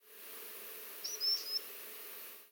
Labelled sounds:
Common Sandpiper (Actitis hypoleucos)
- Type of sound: nocturnal flight call
- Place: Bardanac (near Pessac), Gironde, Nouvelle-Aquitaine, France
- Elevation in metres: 30
- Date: 2021-08-13 03:00